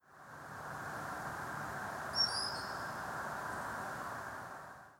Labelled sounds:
Common Sandpiper (Actitis hypoleucos)
- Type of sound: nocturnal flight call
- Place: Gütersloh (near Bielefeld), Detmold, Nordrhein-Westfalen, Germany
- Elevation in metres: 110
- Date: 2020-08-19 04:00